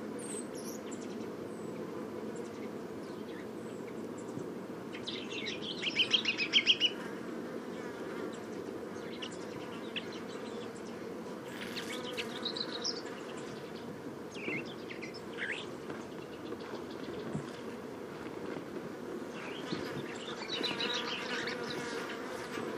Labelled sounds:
Common Chaffinch (Fringilla coelebs)
- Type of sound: subsong